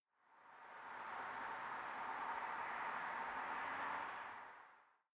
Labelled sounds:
European Robin (Erithacus rubecula)
- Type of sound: nocturnal flight call
- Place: Poznań, Poznań, wielkopolskie, Poland
- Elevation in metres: 90
- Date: 2019-09-23 02:00
- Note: Tsi call recorded by night. High Pass Filter (12dB/1000Hz)